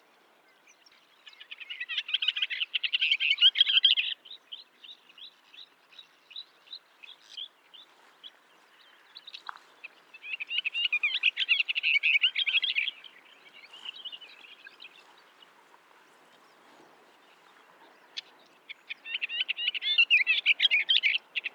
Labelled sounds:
Booted Warbler (Iduna caligata)
- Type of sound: song
- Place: Korgalzhyn nature reserve, Aqmola province, Kazakhstan
- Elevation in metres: 330
- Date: 2009-05-18 08:30
- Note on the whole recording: Sparse, low riverine shrub. Normalised, 8dB NR, 12dB HP 800Hz